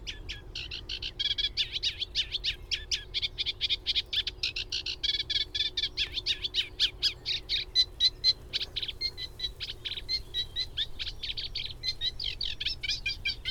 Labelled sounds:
Eurasian Reed Warbler (Acrocephalus scirpaceus)
- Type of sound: song